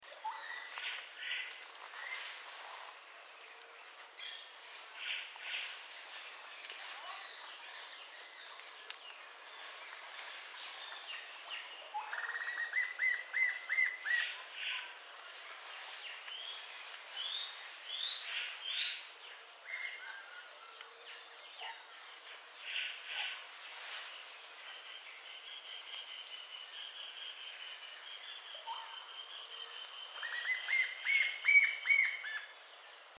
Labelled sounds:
Orange-fronted Plushcrown (Metopothrix aurantiaca)
- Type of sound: song?
- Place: Yarinacocha, Ucayali, Peru
- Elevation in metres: 250
- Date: 2009-12-07 08:00
- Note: I think this is what Birds of Peru calls the song